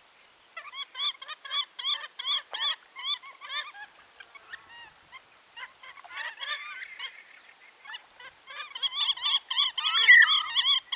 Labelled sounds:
Hooded Grebe (Podiceps gallardoi)